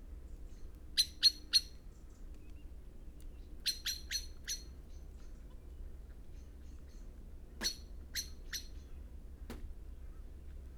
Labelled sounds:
Common Blackbird (Turdus merula)